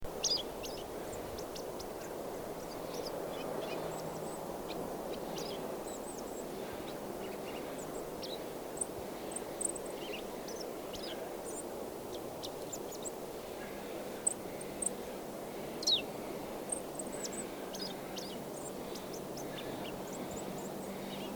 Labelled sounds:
Painted Whitestart (Myioborus pictus)
- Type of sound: song
- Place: Prescott National Forest (near Prescott), Yavapai County, Arizona, United States
- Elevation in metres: 1900
- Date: 2014-03-29 17:00
- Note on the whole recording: Whisper song building up to full volume call notes